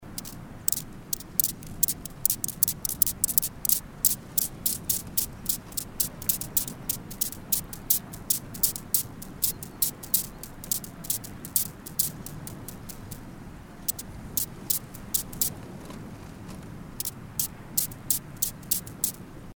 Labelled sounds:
Sicilian Match Grasshopper (Ochrilidia sicula)
- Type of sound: song
- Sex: male
- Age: adult
- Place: Castelvetrano, Provincia di Trapani, Sicilia, Italy
- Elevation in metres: 10
- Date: 2006-05-16 14:00
- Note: Several males, possibly rivalry